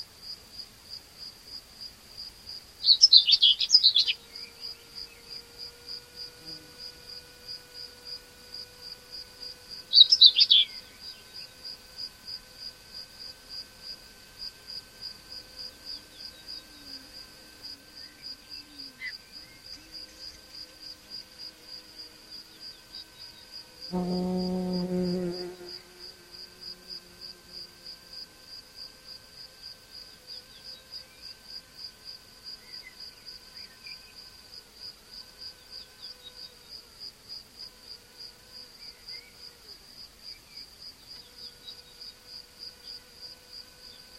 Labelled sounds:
Common Whitethroat (Curruca communis)
- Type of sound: song